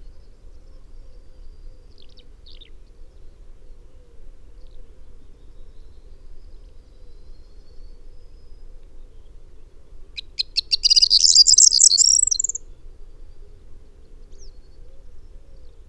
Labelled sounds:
Corn Bunting (Emberiza calandra)
- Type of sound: song